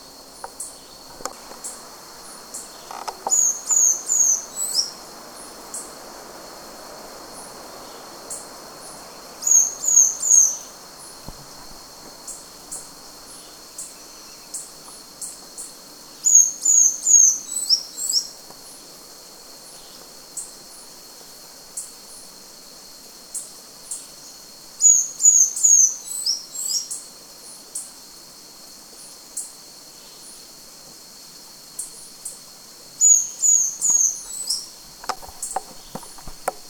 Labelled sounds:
Chestnut-headed Tanager (Thlypopsis pyrrhocoma)